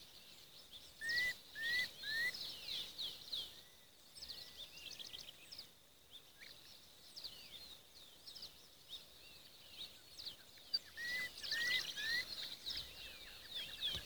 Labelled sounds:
Planalto Tyrannulet (Phyllomyias fasciatus)
- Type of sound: song
- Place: Poções, Bahia, Brazil
- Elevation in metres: 1000
- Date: 2016-10-27 05:00